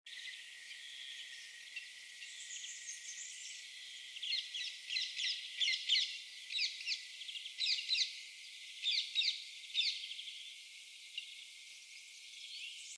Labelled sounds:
Rose-ringed Parakeet (Psittacula krameri)
- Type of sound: call, flight call
- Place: parque del alamillo, sevilla, andalucía, Spain
- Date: 2015-03-14